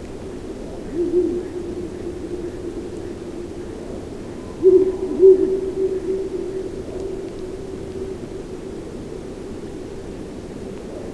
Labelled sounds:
Ural Owl (Strix uralensis)